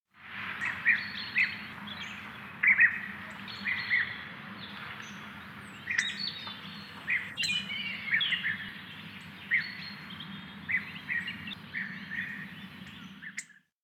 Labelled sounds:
European Bee-eater (Merops apiaster)
- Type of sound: flight call
- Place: Sierra de Cazorla Comarca (near Cazorla), Jaén, Andalucía, Spain
- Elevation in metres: 1400
- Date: 2018-04-17 09:30